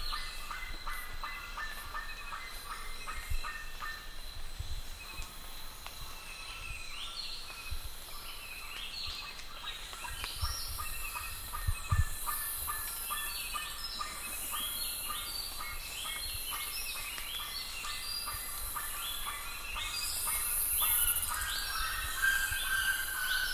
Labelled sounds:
Cauca Guan (Penelope perspicax)